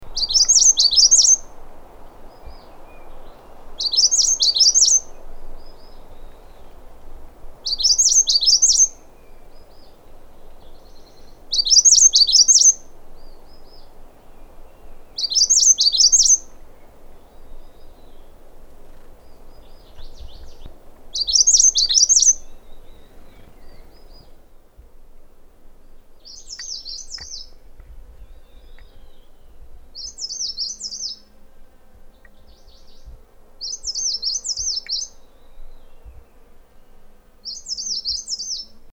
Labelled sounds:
Davison's Leaf Warbler (Phylloscopus intensior)
- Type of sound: song
- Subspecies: muleyitensis
- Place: Hills west of Shuhe, near Lijiang, Yunnan, China
- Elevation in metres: 2700
- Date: 2012-06-09 09:00
- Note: This is a response to playback of XC111703 - the natural song made by this bird. Identification is based on comparison with a recording by Phil Round from Thailand. The song clearly comprises of two (or three) nearly identical phrases that rise up the scale. However, in the second part of this cut the bird changes its song quite suddenly (or perhaps its mate is singing). The second song also comprises two rapidly repeated but almost identical phrases, but in this case they do not increase in pitch as in the earlier song